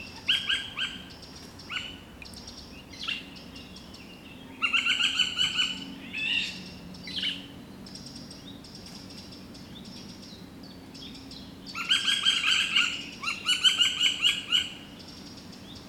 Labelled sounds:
Eurasian Golden Oriole (Oriolus oriolus)
- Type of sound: call
- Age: juvenile
- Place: Dahme-Spreewald (near Teupitz), Brandenburg, Germany
- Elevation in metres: 40
- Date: 2019-06-01 19:20